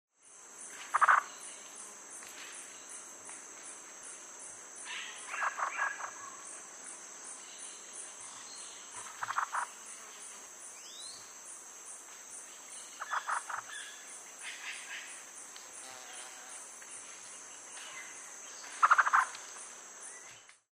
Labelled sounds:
Black-tailed Trogon (Trogon melanurus)
- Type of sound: call
- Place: Matraca trail, Inirida, Guainia, Colombia
- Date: 2021-11-20 16:30